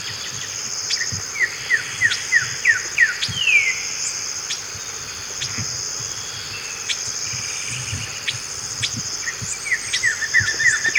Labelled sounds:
Spot-breasted Woodpecker (Colaptes punctigula)
- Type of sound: call